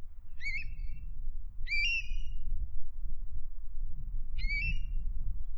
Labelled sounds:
Eurasian Stone-curlew (Burhinus oedicnemus)
- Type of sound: call
- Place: Arrondissement de Niort (near Frontenay-Rohan-Rohan), Deux-Sèvres, Nouvelle-Aquitaine, France
- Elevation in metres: 20
- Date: 2023-03-14 19:30